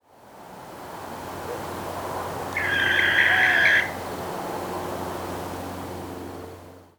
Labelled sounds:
Western Barn Owl (Tyto alba)
- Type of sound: flight call
- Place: Torre D'Aires, Luz de Tavira, Tavira, Faro District, Portugal
- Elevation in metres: 0
- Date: 2022-02-19 19:09